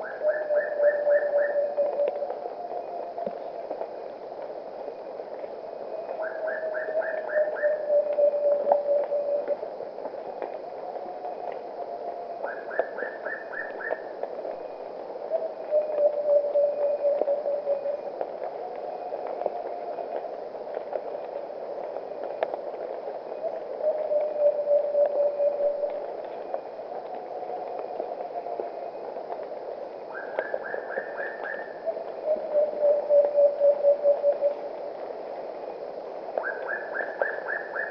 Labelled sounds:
White-eared Brown Dove (Phapitreron leucotis)
- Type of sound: song